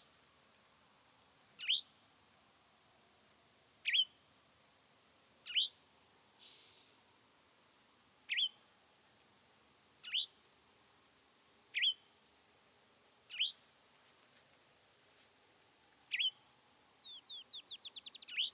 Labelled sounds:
Grey Vireo (Vireo vicinior)